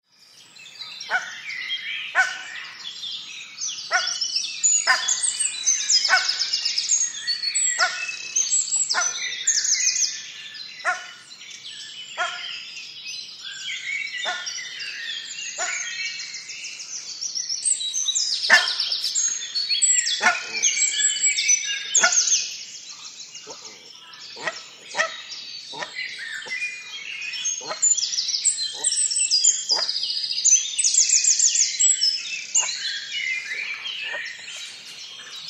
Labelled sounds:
Barnacle Goose (Branta leucopsis)
- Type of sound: call
- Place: Clingendael Sterrebos e.o, Wassenaar, ZH, Netherlands
- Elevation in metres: 0
- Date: 2013-06-02 05:20
- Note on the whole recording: Two call types from a pair with a chick passes by in a ditch. Like the many other geese in the park the Barnacles stay here all year and at least part of them is free flying . Minimum recording distance c 5 m. [52.100, 4.335]